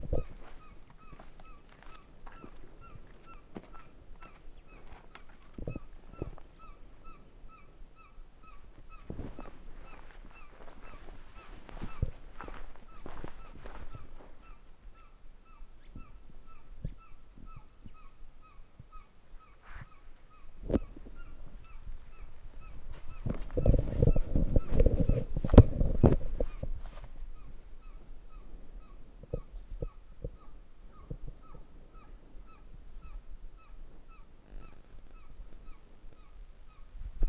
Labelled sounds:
White-winged Guan (Penelope albipennis)
- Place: Chongoyape (near Huaca Blanca), Chiclayo, Lambayeque, Peru
- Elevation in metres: 240
- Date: 2021-12-20 18:30